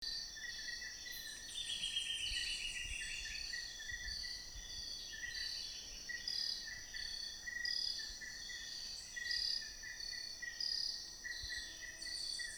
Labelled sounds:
Lesser Woodcreeper (Xiphorhynchus fuscus)
- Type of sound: call
- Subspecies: tenuirostris
- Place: Sucupira - Santa Cruz Cabrália, Bahia, Brazil
- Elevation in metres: 80
- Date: 2013-10-18 07:00